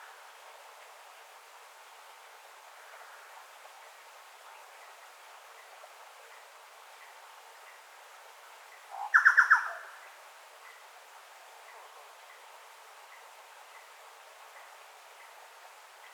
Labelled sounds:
Chucao Tapaculo (Scelorchilus rubecula)
- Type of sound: song